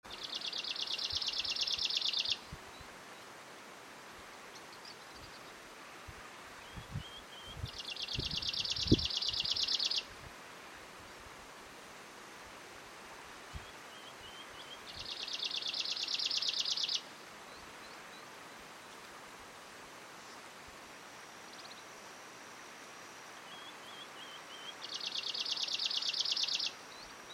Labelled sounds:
Cinnamon Bracken Warbler (Bradypterus cinnamomeus)
- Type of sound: song
- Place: Lichenya Plateau, Mulanje, Southern Region, Malawi
- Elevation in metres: 1800
- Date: 2019-11-29 12:30
- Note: Habitat: rank bracken and head-high scrub amongst open grassland